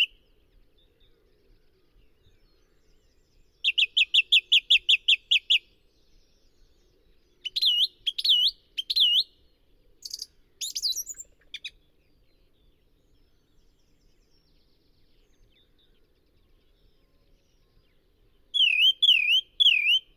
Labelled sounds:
Song Thrush (Turdus philomelos)
- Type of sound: song